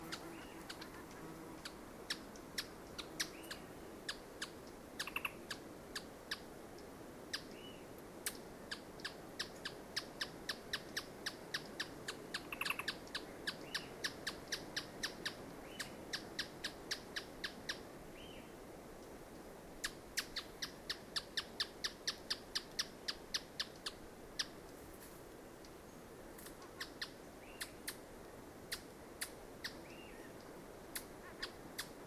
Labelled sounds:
Ochre-flanked Tapaculo (Eugralla paradoxa)
- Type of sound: call, song
- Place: Parque Nacional Nahuelbuta, Region IX, Chile
- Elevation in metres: 1180
- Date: 2011-11-14 18:47
- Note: Natural vocalisations. Different pair to morning recordings. Distance to mic. 6m. Different call from presumed female, perhaps alarm (reason unknown), a sharp and persistent 'chik', with male singing once